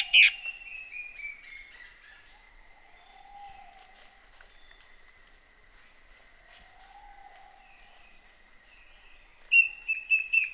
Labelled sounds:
Imeri Warbling Antbird (Hypocnemis flavescens)
- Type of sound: song